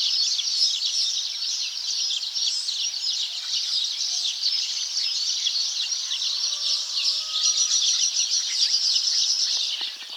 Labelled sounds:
Spanish Sparrow (Passer hispaniolensis)